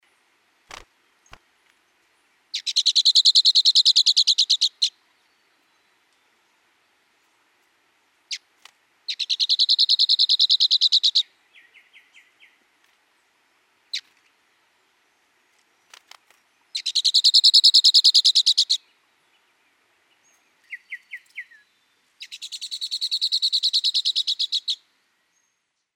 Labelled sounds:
Greenish Tyrannulet (Phyllomyias virescens)
- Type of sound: call
- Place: Road to Pedra do Baú, Campos do Jordão, SP, Brazil
- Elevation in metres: 1400
- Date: 2002-04-03 07:06